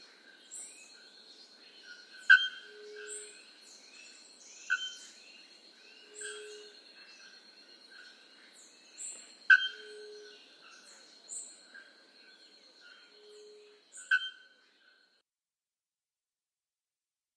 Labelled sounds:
Bare-throated Bellbird (Procnias nudicollis)
- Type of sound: song